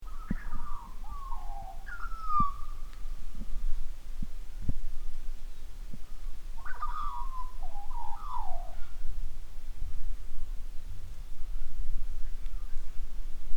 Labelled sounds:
Australian Magpie (Gymnorhina tibicen)
- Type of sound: call, song
- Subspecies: dorsalis
- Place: Crowea, Shire of Manjimup, Western Australia, Australia
- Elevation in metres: 170
- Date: 2017-04-15 07:00
- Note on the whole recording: Territorial carolling in a group of about 10 birds